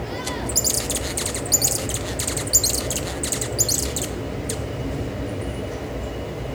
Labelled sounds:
Swallow-tailed Hummingbird (Eupetomena macroura)
- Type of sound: song
- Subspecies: macroura
- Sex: male
- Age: adult
- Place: Jardim Icaraí, Niterói, Rio de Janeiro, Brazil
- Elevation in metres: 0
- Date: 2021-06-29 08:45